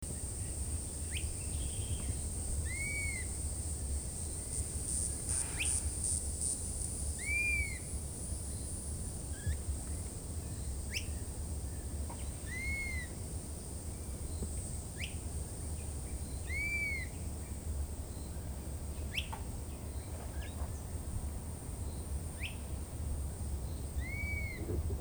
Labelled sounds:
Dusky-capped Flycatcher (Myiarchus tuberculifer)
- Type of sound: call, song
- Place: El Ocotal, Yuscarán, El Paraiso, Honduras
- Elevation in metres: 1100
- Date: 2016-04-14 16:00
- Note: This is an unusual call for a Dusky-capped Flycatcher. While I was working in the front yard, I heard two Dusky-capped Flycatchers calling back and forth with a call that I had never heard before. Prior to their usual "sad" song, they gave a short whistle. One was calling in the distance, and the other was responding from a bare branch about 10 meters away where it was clearly visible as it called. By the time I got my recorder, the one in the distance had stopped calling, and I managed to get only one brief recording of the one right in front of the house. The WAV file is available on request. I have been listening for that call again, and although I have heard and seen the Dusky-capped Flycatcher almost every day, I have not heard that short whistle